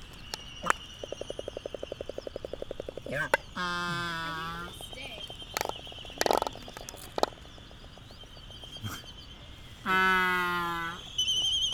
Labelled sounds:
Laysan Albatross (Phoebastria immutabilis)
- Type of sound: call